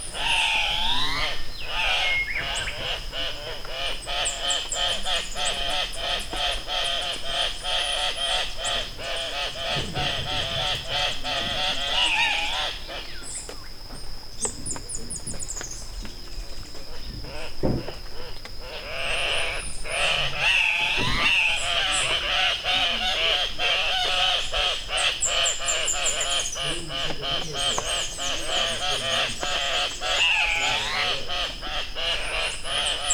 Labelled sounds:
Andean Cock-of-the-rock (Rupicola peruvianus)
- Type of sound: Lek
- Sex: male
- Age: adult
- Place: Distrito Metropolitano de Quito, Pichincha, Parroquia Nanegalito, Nueva Granada, Hacienda Los Yumbos, Ecuador
- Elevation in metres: 1600
- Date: 2023-05-14 08:23